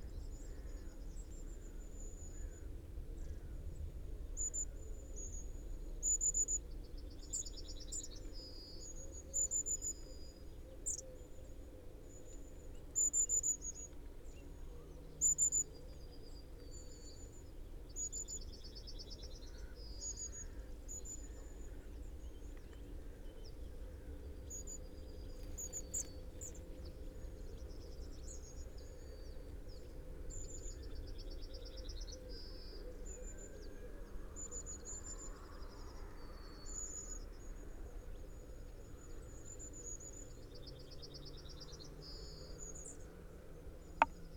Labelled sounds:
Long-tailed Tit (Aegithalos caudatus)
- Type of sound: call